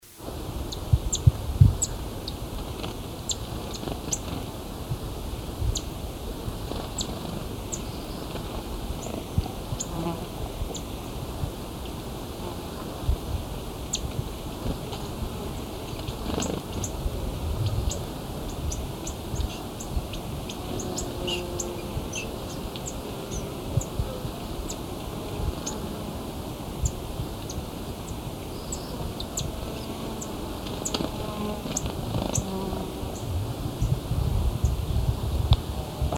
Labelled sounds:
Flavescent Flycatcher (Myiophobus flavicans)
- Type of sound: call
- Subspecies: flavicans
- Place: Carchi: Chilma, Ecuador
- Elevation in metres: 2290
- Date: 2002-07-18 10:45